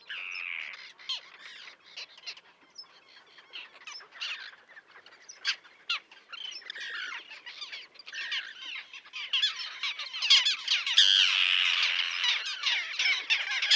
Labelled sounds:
Common Tern (Sterna hirundo)
- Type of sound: alarm call